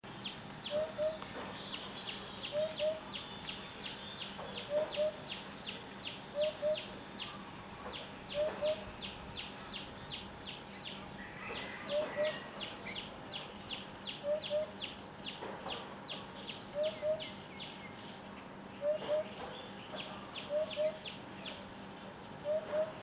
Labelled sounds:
Eurasian Hoopoe (Upupa epops)
- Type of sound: song
- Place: ตำบล บางม่วง, อำเภอ ตะกั่วป่า, พังงา, Thailand
- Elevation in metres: 10
- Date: 2019-02-22 10:15